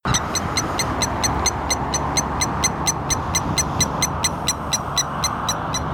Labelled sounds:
Blacksmith Lapwing (Vanellus armatus)
- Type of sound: call
- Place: Cape Town, Cape Town, Western Cape, South Africa
- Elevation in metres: 10
- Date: 2015-07-03 17:00
- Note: Flight calls given by an adult